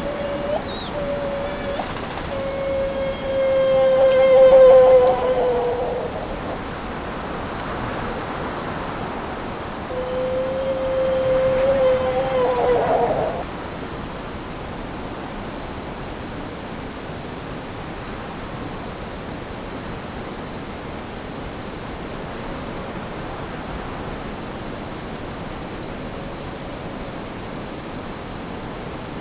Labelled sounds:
Magenta Petrel (Pterodroma magentae)
- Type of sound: flight call
- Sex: male
- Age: adult
- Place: Sweetwater Conservation Covenant, Chatham Island, New Zealand
- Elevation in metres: 240
- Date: 2018-12-11 02:30
- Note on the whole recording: At least two non-breeding males circling over a small Chatham Island Taiko colony calling occasionally in flight